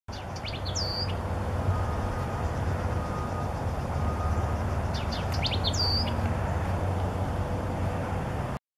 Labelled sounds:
White-eyed Vireo (Vireo griseus)
- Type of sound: song
- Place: Edinburg, Hidalgo County, Texas, United States
- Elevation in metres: 30
- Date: 2014-12-02 14:00